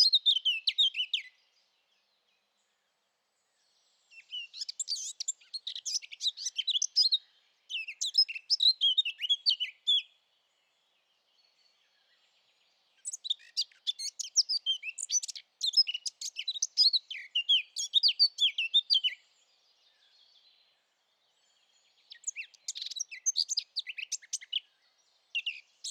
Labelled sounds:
Eurasian Blackcap (Sylvia atricapilla)
- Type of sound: song